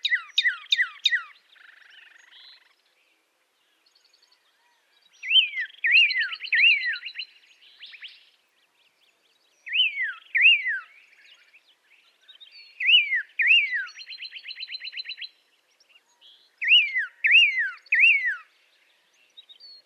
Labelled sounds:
Pyrrhuloxia (Cardinalis sinuatus)
- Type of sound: song